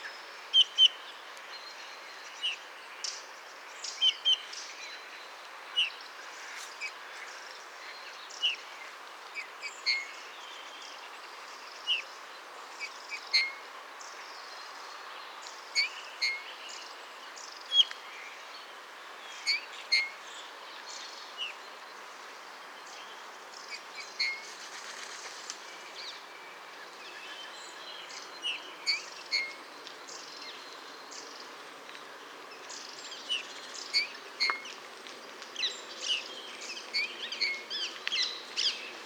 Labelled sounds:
Eurasian Bullfinch (Pyrrhula pyrrhula)